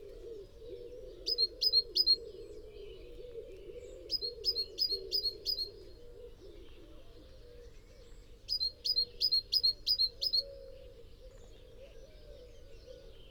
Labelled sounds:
Great Tit (Parus major)
- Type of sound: call